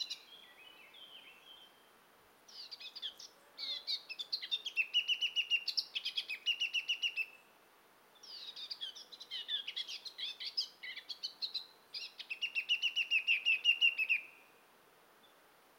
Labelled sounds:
Eurasian Blackcap (Sylvia atricapilla)